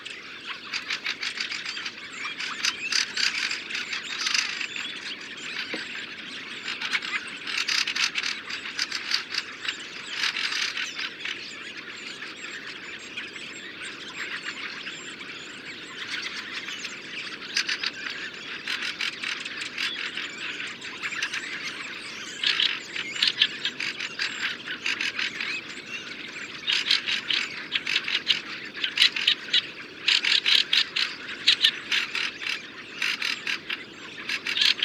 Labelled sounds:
Fieldfare (Turdus pilaris)